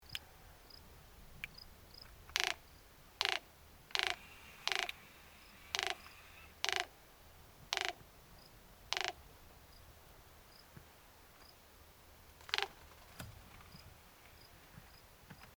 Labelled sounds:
Greater Roadrunner (Geococcyx californianus)
- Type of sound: bill rattle, call
- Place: Willcox, Graham County, Arizona, United States
- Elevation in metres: 1400
- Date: 2019-07-25 17:00
- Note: About 5m away along road surrounded by ranch land